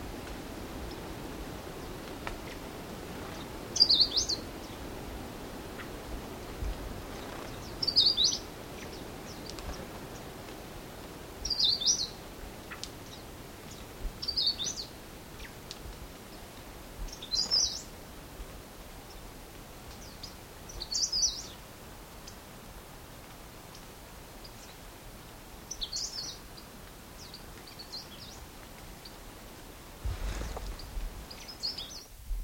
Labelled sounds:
Timor Leaf Warbler (Phylloscopus presbytes)